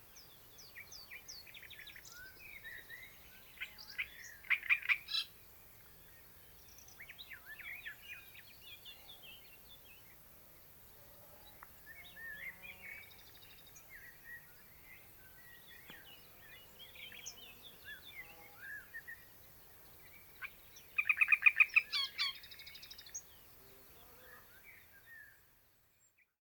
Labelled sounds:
Great Reed Warbler (Acrocephalus arundinaceus)
- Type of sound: song